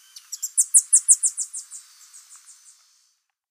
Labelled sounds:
Yellow-backed Tanager (Hemithraupis flavicollis)
- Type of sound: call
- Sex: male
- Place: Reserva Ecológica de Guapi Açu (REGUA), RJ, Brazil
- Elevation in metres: 30
- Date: 2015-09-17 10:30